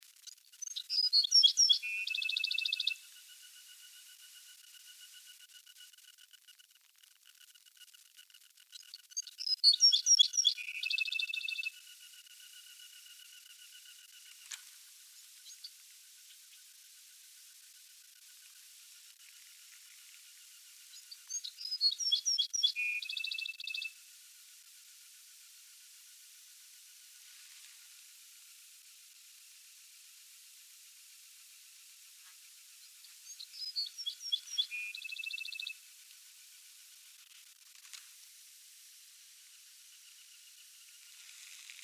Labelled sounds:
Bewick's Wren (Thryomanes bewickii)
- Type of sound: song
- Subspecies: eremophilus
- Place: Telescope Peak, Panamint Mtns., Death Valley N.P., Inyo, California, United States
- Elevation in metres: 1900
- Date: 1995-05-20
- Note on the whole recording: lower end of pinyon-juniper zone on Mahogany Flat road; natural vocalization to 0:46, then in response to playback of its voice; much wind, and noisy belt on TCM 5000, much filtering